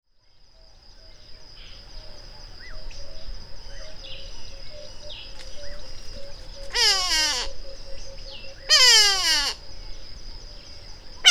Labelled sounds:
Grey Go-away-bird (Crinifer concolor)
- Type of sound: call
- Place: Kruger National Park, Lowveld, Limpopo, South Africa
- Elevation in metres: 280
- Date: 2006-02-23